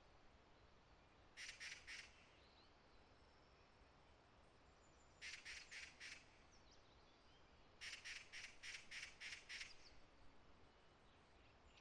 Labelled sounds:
Black-rumped Magpie (Pica bottanensis)
- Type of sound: call